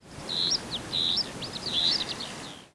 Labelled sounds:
Iberian Grey Shrike (Lanius meridionalis)
- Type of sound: song
- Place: Vale Gonçalinho, Castro Verde, Beja, Portugal
- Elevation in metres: 190
- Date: 2023-02-25 16:37